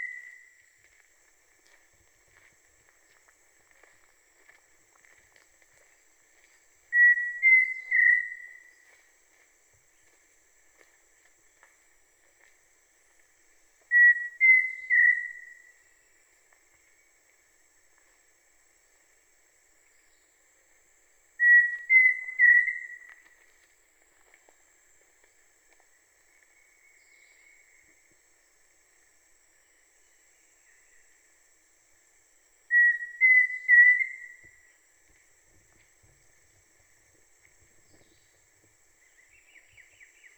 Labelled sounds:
Pheasant Cuckoo (Dromococcyx phasianellus)
- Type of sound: song